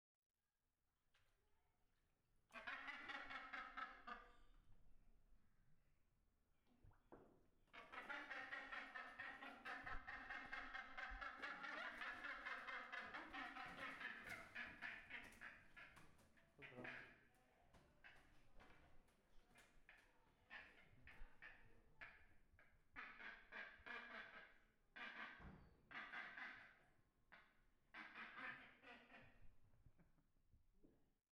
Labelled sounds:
Northern Gannet (Morus bassanus)
- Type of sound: alarm call
- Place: Westduinpark, Den Haag, Zuid-Holland, Netherlands
- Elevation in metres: 20
- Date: 2016-06-11 12:45
- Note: Bird in bird hospital (hence the hollow sound), just before it was released at sea next to Westduinpark